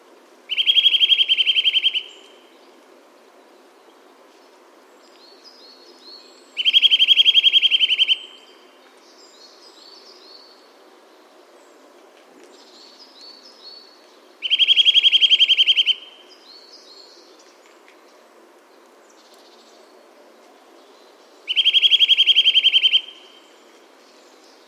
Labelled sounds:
Eurasian Nuthatch (Sitta europaea)
- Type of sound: song
- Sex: male
- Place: Gdansk, Poland
- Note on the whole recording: Song in March